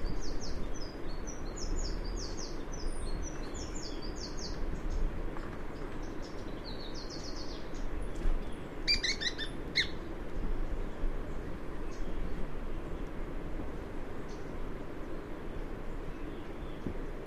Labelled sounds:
Sulphur-bellied Tyrannulet (Mecocerculus minor)
- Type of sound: call